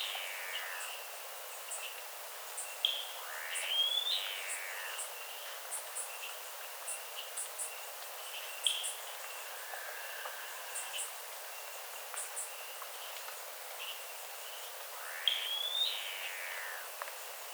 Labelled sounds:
Swallow-tailed Nightjar (Uropsalis segmentata)
- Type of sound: song